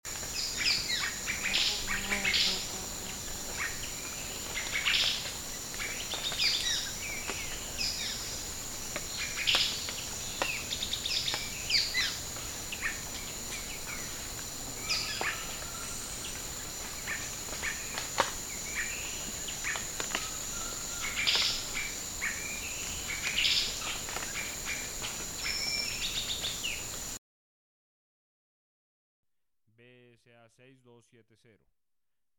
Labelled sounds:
White-flanked Antwren (Myrmotherula axillaris)
- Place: PNN Chiribiquete, cunaré- Amú, Colombia
- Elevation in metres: 350
- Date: 2001-01-02